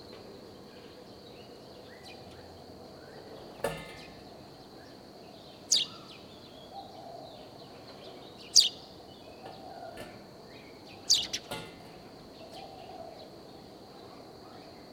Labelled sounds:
Eurasian Tree Sparrow (Passer montanus)